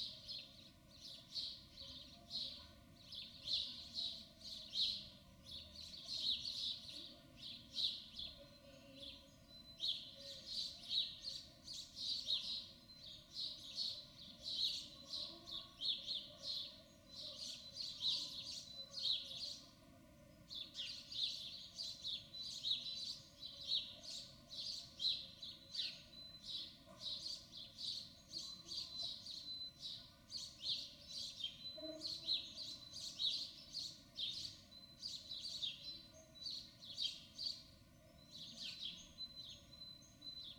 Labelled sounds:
House Sparrow (Passer domesticus)